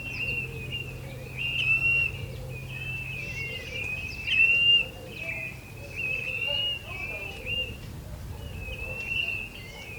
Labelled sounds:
Blue-naped Mousebird (Urocolius macrourus)
- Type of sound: call
- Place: KIA Lodge, Kilimanjaro, Tanzania
- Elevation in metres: 900
- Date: 2017-02-05 07:08